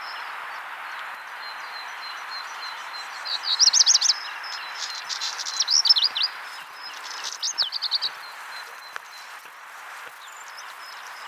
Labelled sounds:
Black Redstart (Phoenicurus ochruros)
- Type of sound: song